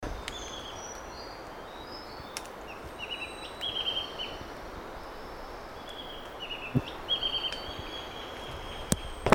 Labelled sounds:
Streak-headed White-eye (Heleia squamiceps)
- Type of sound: call
- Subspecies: squamiceps
- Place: Sulawesi: nr Molino, Lompobattang Mts, Indonesia
- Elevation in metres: 1100
- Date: 2014-12-28 08:00
- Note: Quite common forest bird from Lompobattang area (South Sulawesi), calling from canopy